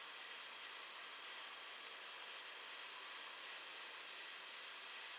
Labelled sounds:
Song Thrush (Turdus philomelos)
- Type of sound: nocturnal flight call
- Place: Plaça Vila VNG - Catalunya, Spain
- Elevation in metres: 20
- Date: 2021-11-03 03:40
- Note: Recorded doing NocMig in the Catalan coast of Barcelona